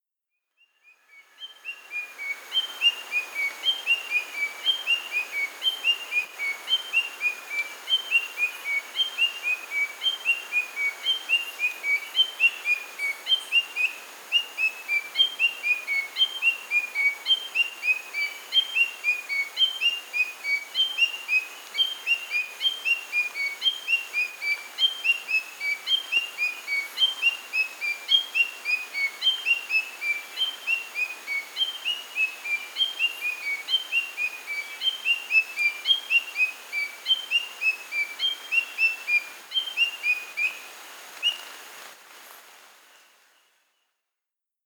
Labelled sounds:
Grey-throated Tit-Flycatcher (Myioparus griseigularis)
- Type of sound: song
- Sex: male
- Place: Burahya, Kabarole, Western Region, Uganda
- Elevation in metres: 1600
- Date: 2019-06-22 17:15